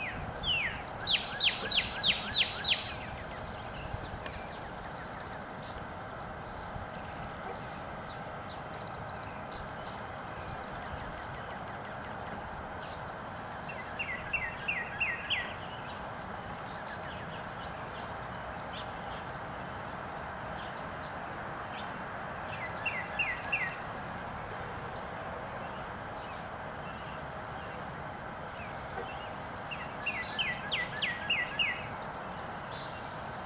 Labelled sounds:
Northern Cardinal (Cardinalis cardinalis)
- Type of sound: call